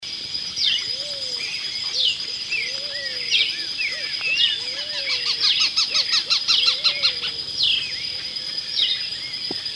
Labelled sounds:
Rufous-fronted Thornbird (Phacellodomus rufifrons)
- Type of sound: call
- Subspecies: peruvianus
- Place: Zamora-Chinchipe: SE Zumba: turnoff to Chito on La Chonta - El Chorro road, Ecuador
- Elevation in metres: 1150
- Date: 2004-02-12 06:33
- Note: Edge of dry forest